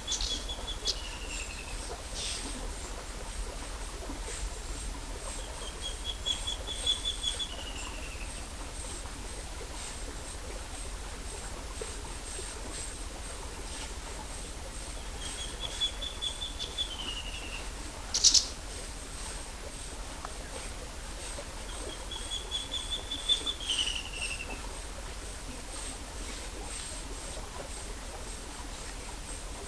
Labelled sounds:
Rufous-faced Antbird (Myrmelastes rufifacies)
- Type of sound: call